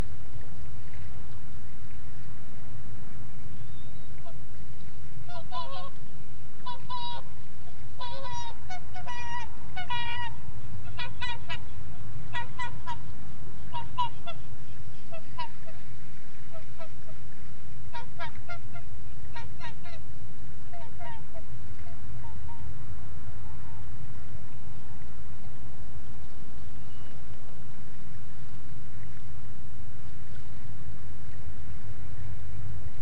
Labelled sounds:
Whooper Swan (Cygnus cygnus)
- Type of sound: call
- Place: Carne, Wexford, County Wexford, Ireland
- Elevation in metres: 0
- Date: 2022-12-01 02:00